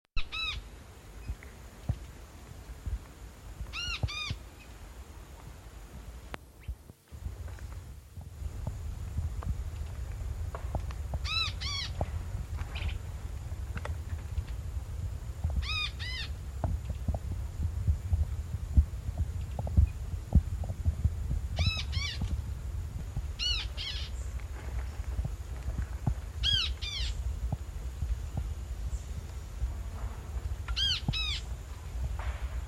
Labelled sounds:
Guianan Streaked Antwren (Myrmotherula surinamensis)
- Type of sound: call
- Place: Near Iwokrama, Guyana
- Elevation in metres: 20
- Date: 2006-11-23
- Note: both sexes calling